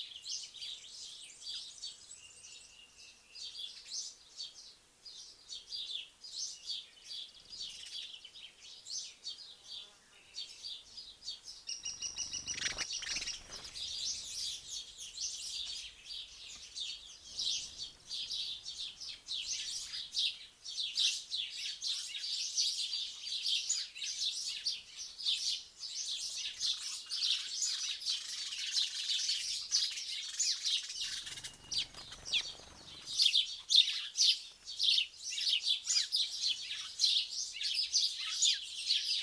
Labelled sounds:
House Sparrow (Passer domesticus)